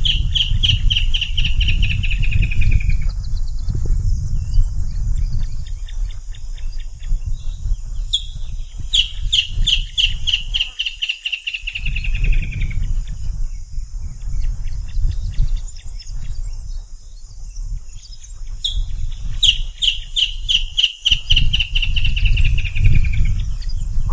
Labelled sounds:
Mangrove Kingfisher (Halcyon senegaloides)
- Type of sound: call